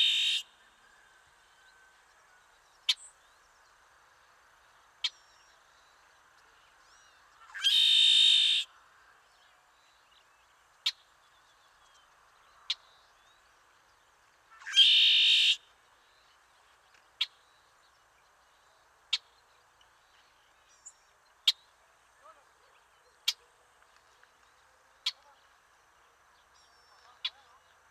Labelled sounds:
Red-winged Blackbird (Agelaius phoeniceus)